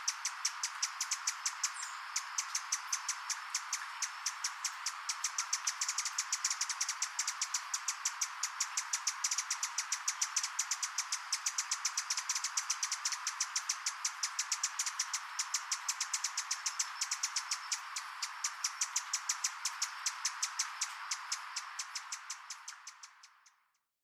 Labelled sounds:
Rufous-tailed Hummingbird (Amazilia tzacatl)
- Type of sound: call